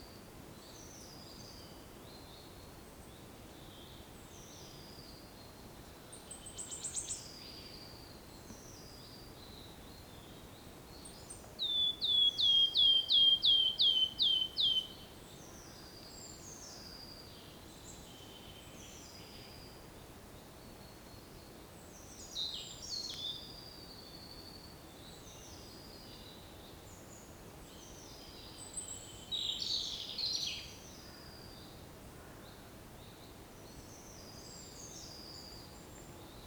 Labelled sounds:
Wood Warbler (Phylloscopus sibilatrix)
- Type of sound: song